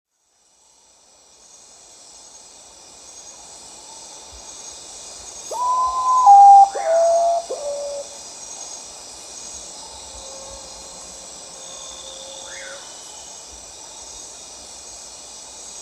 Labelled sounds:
Common Potoo (Nyctibius griseus)
- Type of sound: song
- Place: Sabalillo, Loreto, Peru
- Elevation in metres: 100